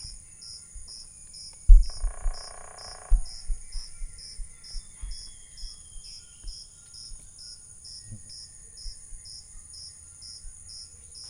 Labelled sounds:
Rufous-headed Woodpecker (Celeus spectabilis)
- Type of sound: song
- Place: Los Amigos research station, Bolivia
- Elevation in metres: 350
- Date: 2006-12-08
- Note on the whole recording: Habitat: Bamboo. Weather: Clear, humid. Perch height: 5m. Distance to observer: 40m. Id-ed by: Sight. Sex of main vocalizer: M. Number vocalizing: 1